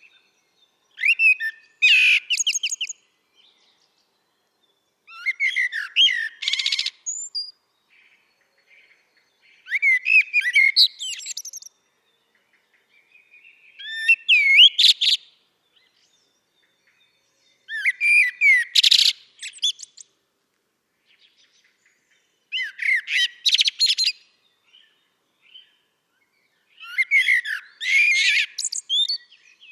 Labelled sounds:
Common Blackbird (Turdus merula)
- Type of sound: song